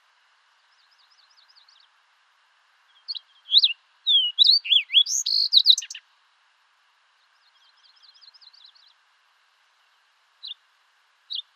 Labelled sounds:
Slate-colored Fox Sparrow (Passerella schistacea)